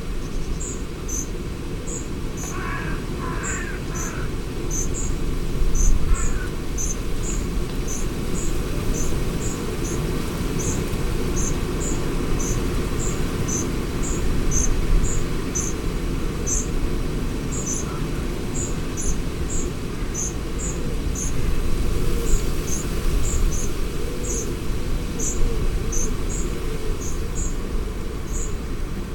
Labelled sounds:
Spotted Flycatcher (Muscicapa striata)